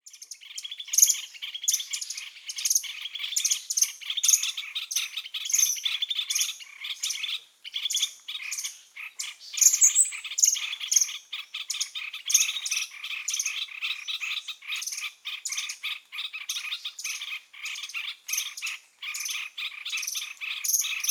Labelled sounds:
Olive-winged Bulbul (Pycnonotus plumosus)
- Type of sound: alarm call
- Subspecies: plumosus
- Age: adult
- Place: Central Catchment Nature Reserve, Singapore
- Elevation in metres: 60
- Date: 2021-11-13 11:00
- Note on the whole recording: Mobbing behaviour from a party of 6 individuals - targeting a large dog-toothed cat snake